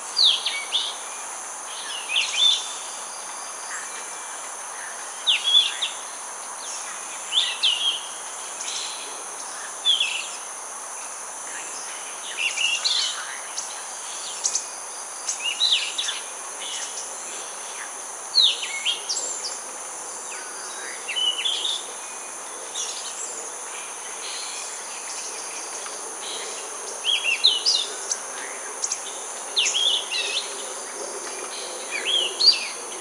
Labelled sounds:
Yellow-rumped Flycatcher (Ficedula zanthopygia)
- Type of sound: song